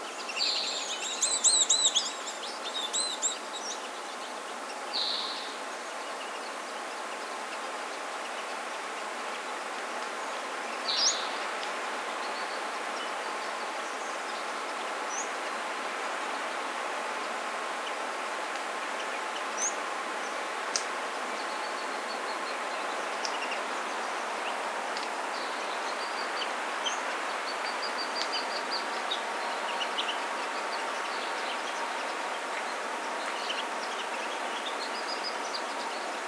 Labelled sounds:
Pygmy Nuthatch (Sitta pygmaea)